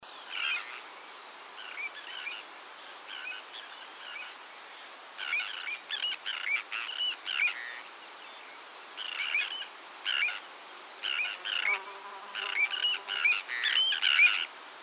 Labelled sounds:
Sandwich Tern (Thalasseus sandvicensis)
- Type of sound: flight call
- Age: adult
- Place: Blakeney Point, Norfolk, England, United Kingdom
- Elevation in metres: 10
- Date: 2021-06-04 09:23